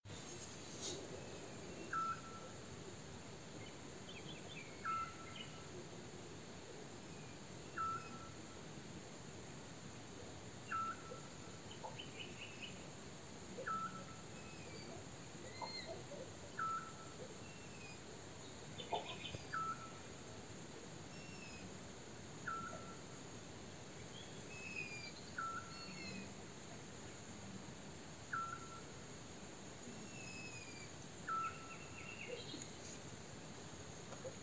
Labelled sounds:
Eurasian Scops Owl (Otus scops)
- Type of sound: call
- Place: Cuenca Alta del Manzanares (near Soto del Real), Madrid, Comunidad de Madrid, Spain
- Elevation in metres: 950
- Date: 2020-06-02 00:46